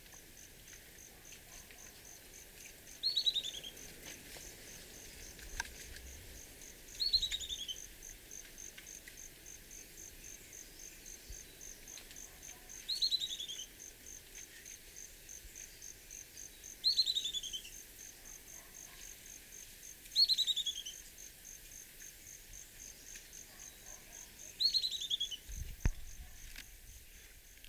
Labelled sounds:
Scaled Antbird (Drymophila squamata)
- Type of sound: song